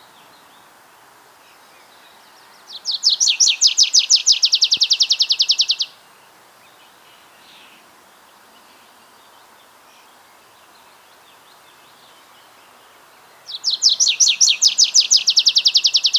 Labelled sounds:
Tree Pipit (Anthus trivialis)
- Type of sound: song